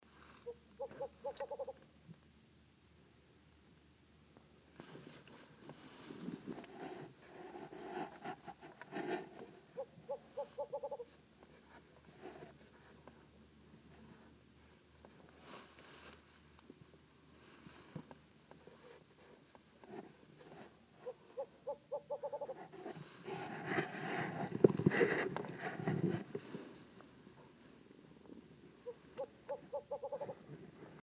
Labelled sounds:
Western Screech Owl (Megascops kennicottii)
- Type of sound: song
- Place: Papago Well, Cabeza Prieta NWR, United States
- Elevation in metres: 200
- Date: 2019-02-25 23:25